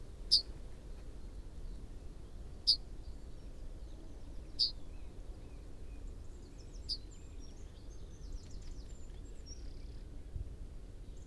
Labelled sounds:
Yellowhammer (Emberiza citrinella)
- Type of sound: call
- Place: Ryedale District (near West Heslerton), North Yorkshire, England, United Kingdom
- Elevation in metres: 170
- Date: 2017-03-11 09:07